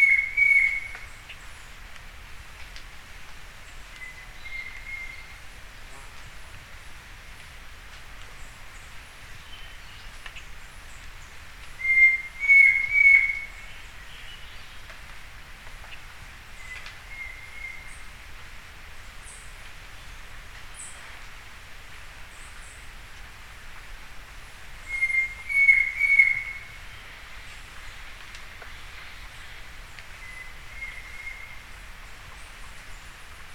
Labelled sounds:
White-bellied Antpitta (Grallaria hypoleuca)
- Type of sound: song